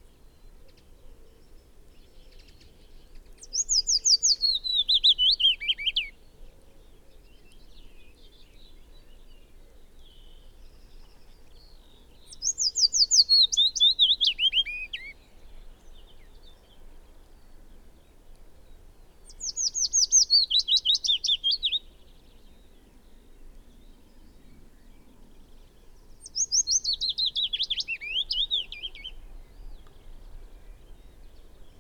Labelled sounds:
Willow Warbler (Phylloscopus trochilus)
- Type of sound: song